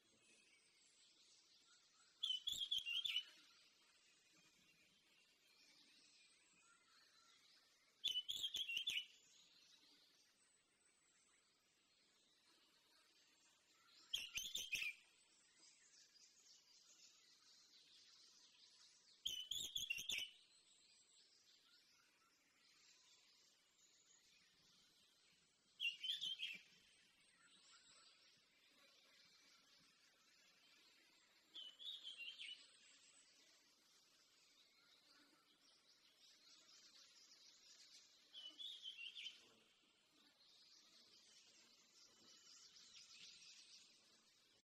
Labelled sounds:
Dusky Fulvetta (Schoeniparus brunneus)